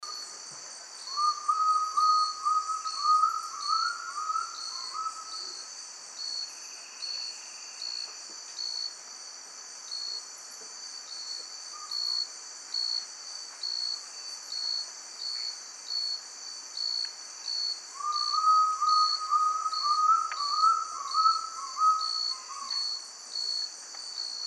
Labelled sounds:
Oriental Bay Owl (Phodilus badius)
- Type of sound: song
- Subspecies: badius
- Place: Tenegang tributary, Lower Kinabatangan River, Sabah, Borneo, Malaysia
- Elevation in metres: 10
- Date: 2019-03-14 20:03